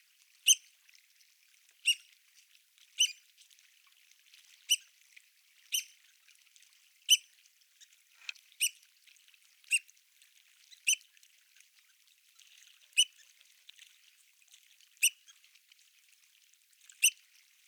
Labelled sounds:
American Oystercatcher (Haematopus palliatus)
- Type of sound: call
- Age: adult
- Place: Topolobampo, Ahome, Sinaloa, Mexico
- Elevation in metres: 40
- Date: 2020-04-04 09:00